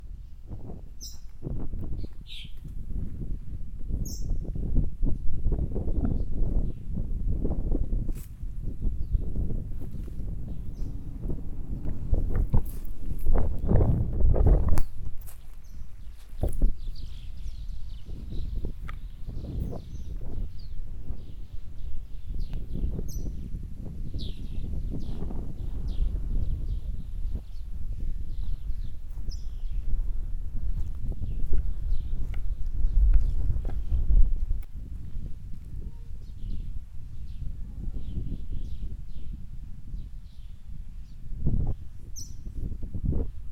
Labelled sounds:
Grey-breasted Martin (Progne chalybea)
- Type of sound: call
- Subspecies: chalybea
- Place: Rincon Bridge Osa Peninsula, Costa Rica
- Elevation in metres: 2
- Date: 2020-03-07 12:00